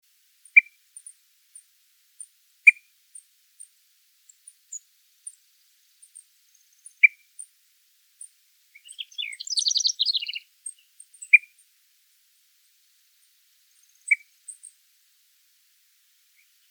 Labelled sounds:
Ash-throated Flycatcher (Myiarchus cinerascens)
- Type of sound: call
- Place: Geneva, Jefferson County, Oregon, United States
- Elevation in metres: 850
- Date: 2018-06-09 10:44